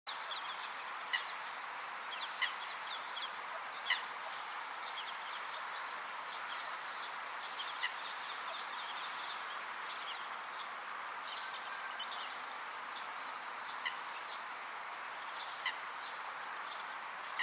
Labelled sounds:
Eurasian Coot (Fulica atra)
- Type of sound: call
- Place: parque del alamillo, sevilla, andalucía, Spain
- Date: 2015-11-10